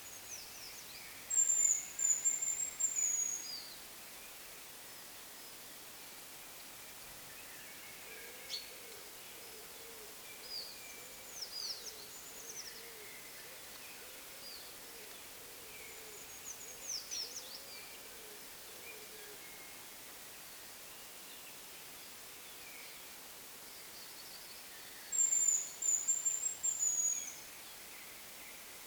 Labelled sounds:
Hazel Grouse (Tetrastes bonasia)
- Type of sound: song